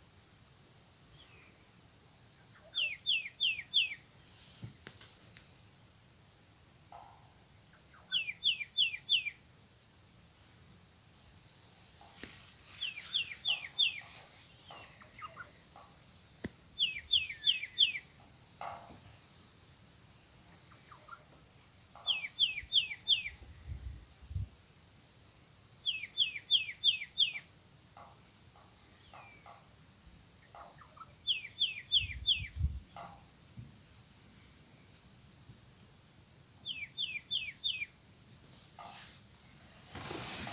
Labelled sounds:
Broad-billed Flycatcher (Myiagra ruficollis)
- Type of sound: song